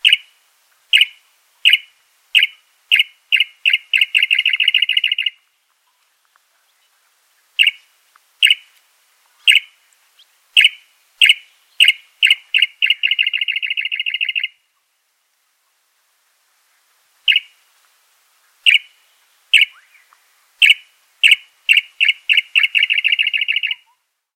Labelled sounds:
Little Rush Warbler (Bradypterus baboecala)
- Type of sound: song